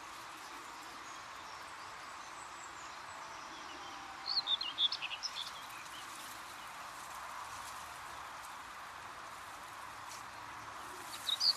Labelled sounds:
Common Whitethroat (Curruca communis)